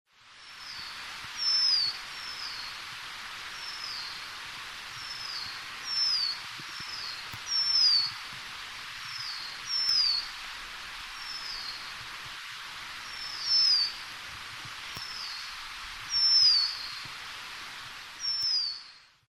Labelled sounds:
Band-winged Nightjar (Systellura longirostris)
- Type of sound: call, song
- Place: Bogota-Chapinero, Colombia
- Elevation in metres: 2600
- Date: 2002-12-12 05:00
- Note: Rooftop recording-mike was connected to my COMPUTER!